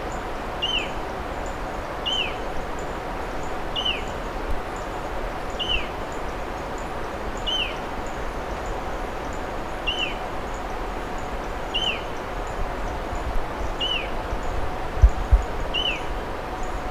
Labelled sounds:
Pale-edged Flycatcher (Myiarchus cephalotes)
- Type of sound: song